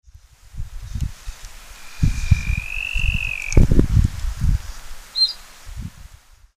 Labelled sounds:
Stripe-headed Antpitta (Grallaria andicolus)
- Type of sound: song
- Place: Abra Malaga (Polylepis woodland), Peru
- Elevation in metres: 4000
- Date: 2011-11-12 11:00